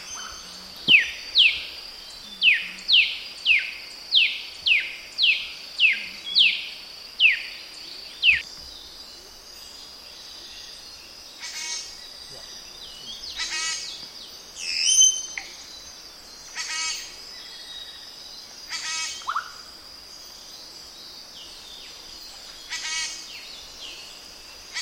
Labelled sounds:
Sulawesi Drongo (Dicrurus montanus)